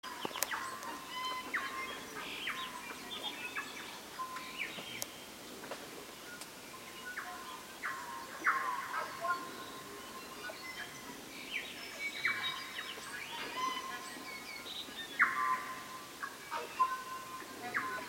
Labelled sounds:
New Zealand Bellbird (Anthornis melanura)
- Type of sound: dawn song, song
- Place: Blue Lakes Holiday Park, Rotorua District, Bay of Plenty, New Zealand
- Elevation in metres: 440
- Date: 2021-01-16 05:30
- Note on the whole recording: Confusing recording in which I'm not 100% certain whether it is the tui or the bellbird making the 'charr' sound. Both tui and bellbird are present in this dawn chorus and can be heard separately, This charr call is specific to this location, and when I returned nearly exactly 3 years later to the same place, the charr call had gone, though both tui and bellbird are abundant at this location. I will investigate further